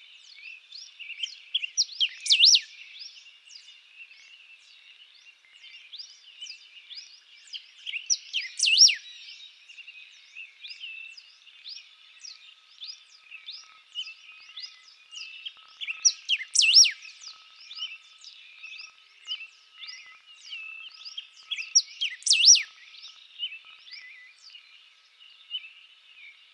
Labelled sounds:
Golden-billed Saltator (Saltator aurantiirostris)
- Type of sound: dawn song